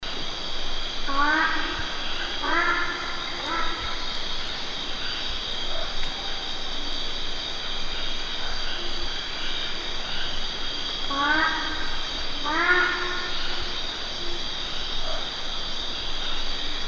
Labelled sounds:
Collared Brushturkey (Talegalla jobiensis)
- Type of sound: song
- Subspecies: jobiensis
- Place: Keki Lodge area, Madang Province, Papua New Guinea
- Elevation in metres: 850
- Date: 2015-08-02 06:00